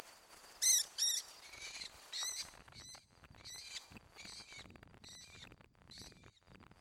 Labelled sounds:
Chattering Kingfisher (Todiramphus tutus)
- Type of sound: alarm call
- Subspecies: atiu
- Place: Tengatangi, Atiu, Cook Islands, France
- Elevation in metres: 20
- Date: 2018-10-11 11:00